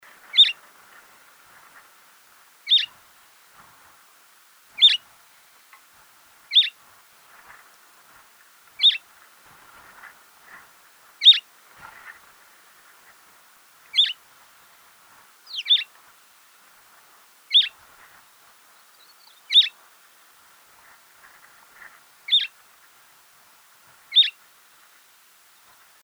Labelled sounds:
Cape Sparrow (Passer melanurus)
- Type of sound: call
- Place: Brandvlei, Northern Cape, South Africa
- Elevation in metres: 950
- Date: 2017-09-16